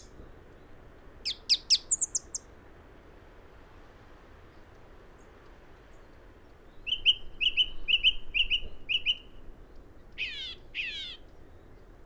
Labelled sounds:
Song Thrush (Turdus philomelos)
- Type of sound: song